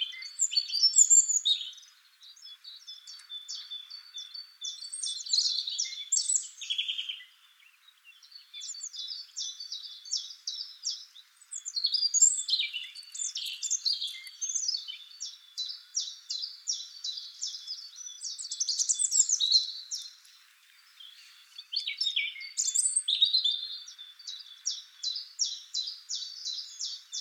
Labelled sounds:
European Robin (Erithacus rubecula)
- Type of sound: song